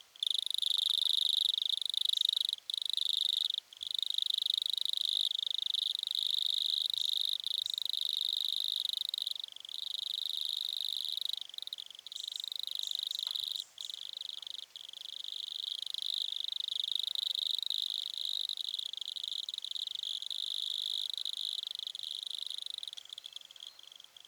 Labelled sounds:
Wood Cricket (Nemobius sylvestris)
- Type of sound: calling song
- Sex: male
- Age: adult
- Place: Arrondissement de Montbard (near Chassey), Côte-d'Or, Bourgogne-Franche-Comté, France
- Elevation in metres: 340
- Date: 2023-07-31 08:30